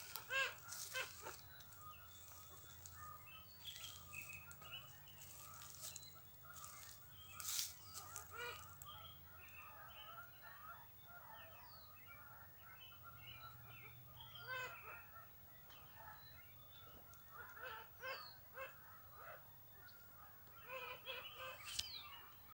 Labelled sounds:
Bufflehead (Bucephala albeola)
- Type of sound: call